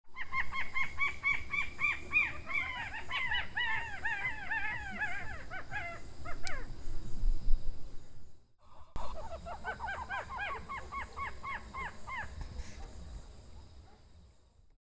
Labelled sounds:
Koepcke's Screech Owl (Megascops koepckeae)
- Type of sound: song
- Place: Hoya de Loja - Área Urbana, Ecuador
- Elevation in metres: 2300
- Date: 2019-01-07 22:17